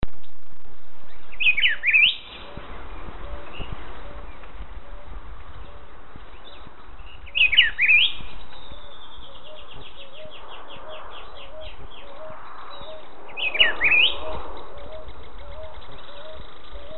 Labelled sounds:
Rufous-browed Peppershrike (Cyclarhis gujanensis)
- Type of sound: song
- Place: Reserva Montecano, Falcon, Venezuela
- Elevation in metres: 190
- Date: 2018-10-31 03:30
- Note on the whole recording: Siriri, muy activo. Responde al playback